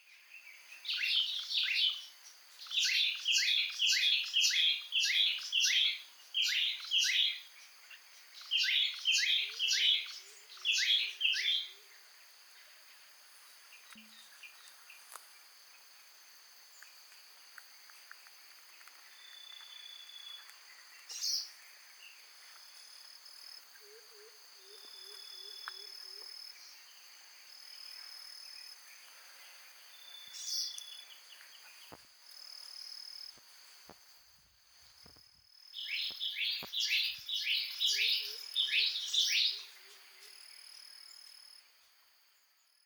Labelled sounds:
Chubb's Cisticola (Cisticola chubbi)
- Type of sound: song
- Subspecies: chubbi
- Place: Kibira Forest NP (Teza), Burundi
- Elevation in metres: 2200
- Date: 2019-07-14 12:40